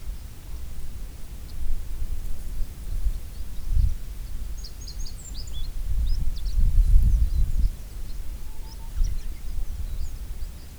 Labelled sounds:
Japanese Reed Bunting (Emberiza yessoensis)
- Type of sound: song